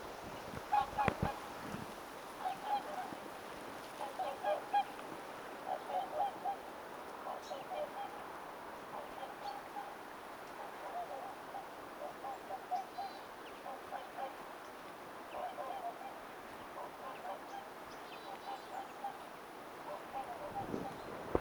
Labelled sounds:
Whooper Swan (Cygnus cygnus)
- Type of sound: flight call
- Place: Jastarnia, Puck County, Pomeranian Voivodeship, Poland
- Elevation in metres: 0
- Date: 2021-11-12 10:30